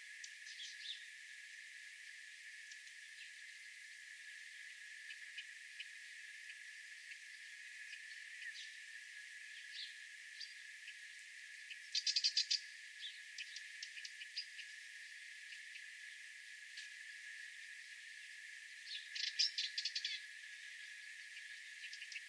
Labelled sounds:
Sardinian Warbler (Curruca melanocephala)
- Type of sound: call
- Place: parque del alamillo, sevilla, andalucía, Spain
- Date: 2015-09-28
- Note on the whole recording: Desde que cortaron muchos pinos del parque he visto un ligero incremento de esta especie. La vegetación de este parque se ha basado en árboles y arbustos autóptonos, y además se ha aprovechado el curso del río Guadalquivir, que corre cerca de él, para hacerle dos lagunas. por estos motivos hay mucha diversidad ornitológica en el lugar